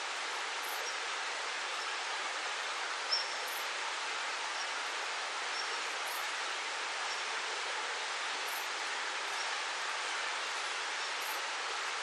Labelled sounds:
Common Kingfisher (Alcedo atthis)
- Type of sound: nocturnal flight call
- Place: Camping Val de Saures (near Entraygues-sur-Truyère), Aveyron, Occitanie, France
- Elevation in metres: 220
- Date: 2021-07-31 03:30